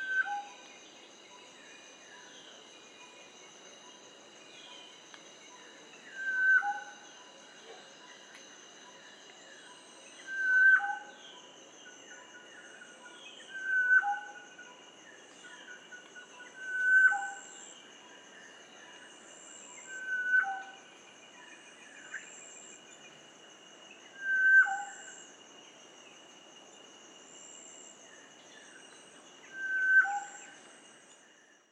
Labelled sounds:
Western Oriole (Oriolus brachyrynchus)
- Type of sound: song